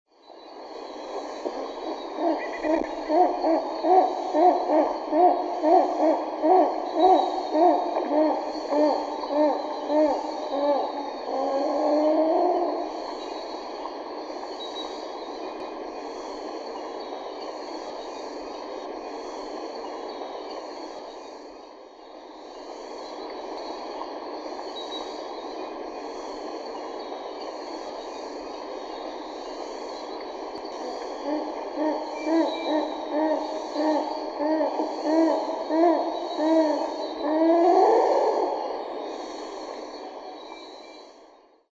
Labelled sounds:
Rufescent Tiger Heron (Tigrisoma lineatum)
- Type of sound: song
- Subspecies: lineatum
- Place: Sucumbíos: 'La Selva Jungle Lodge', n bank Río Napo, Ecuador
- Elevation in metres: 220